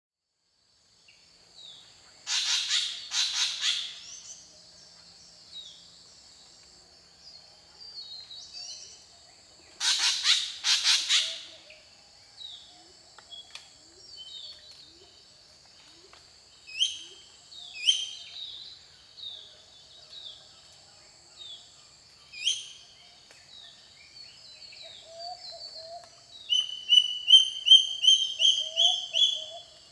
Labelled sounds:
Spangled Drongo (Dicrurus bracteatus)
- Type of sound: call
- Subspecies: bracteatus
- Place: Mona Mona, Mareeba Shire, Queensland, Australia
- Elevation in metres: 460
- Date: 2023-02-09 08:30